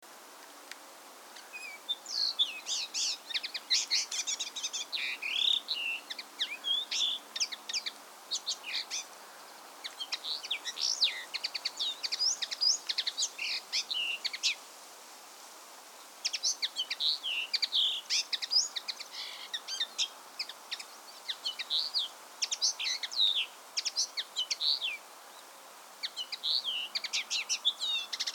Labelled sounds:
Common Linnet (Linaria cannabina)
- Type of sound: song
- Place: De Drentsche Aa (near Gasteren), Aa en Hunze, Drenthe, Netherlands
- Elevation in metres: 10
- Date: 2013-04-20